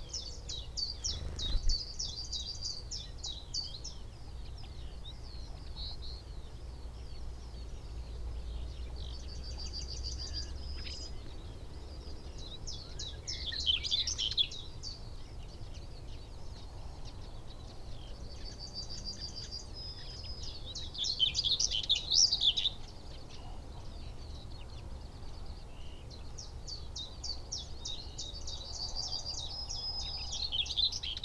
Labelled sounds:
Common Chiffchaff (Phylloscopus collybita)